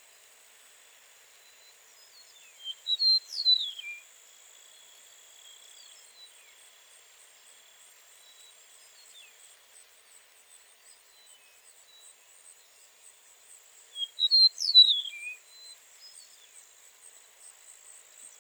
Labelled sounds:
Eastern Meadowlark (Sturnella magna)
- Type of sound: song